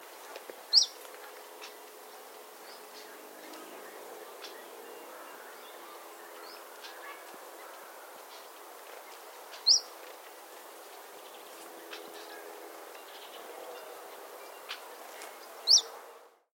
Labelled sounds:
Common Chiffchaff (Phylloscopus collybita)
- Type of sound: call
- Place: Chablais de Cudrefin, VD, Switzerland
- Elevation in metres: 420
- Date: 2017-08-20 08:30